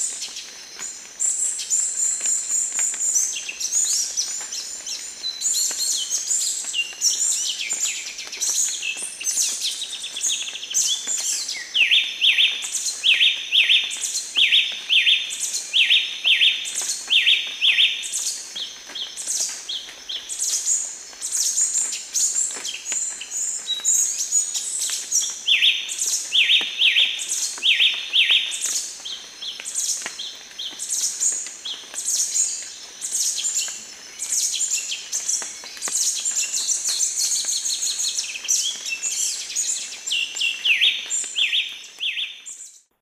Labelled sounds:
Ochre-breasted Tanager (Chlorothraupis stolzmanni)
- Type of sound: dawn song